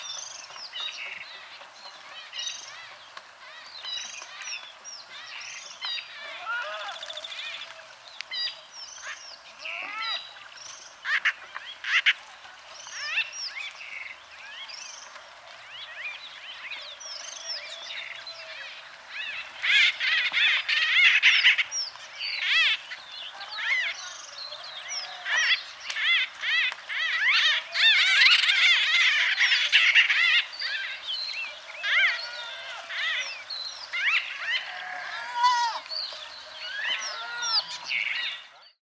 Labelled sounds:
White-fronted Bee-eater (Merops bullockoides)
- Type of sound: call